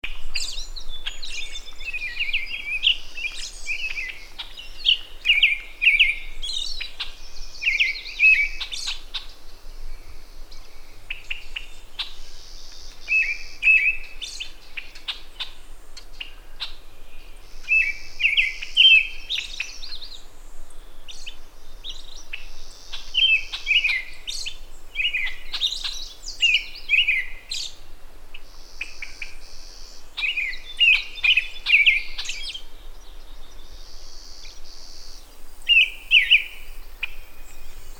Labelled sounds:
American Robin (Turdus migratorius)
- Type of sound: km south of Fishing Lake, SK song
- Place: Canada
- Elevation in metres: 3
- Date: 2013-06-21 17:36